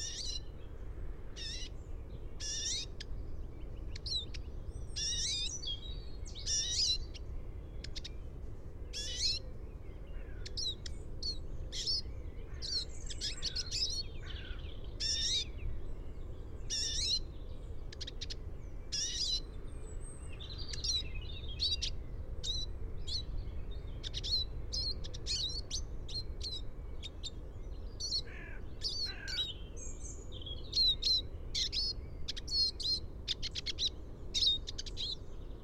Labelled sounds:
Eurasian Siskin (Spinus spinus)